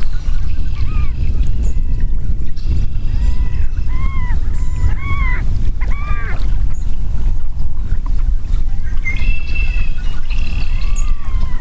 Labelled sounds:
Horned Grebe (Podiceps auritus)
- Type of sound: Multiple vocalizations by courting couple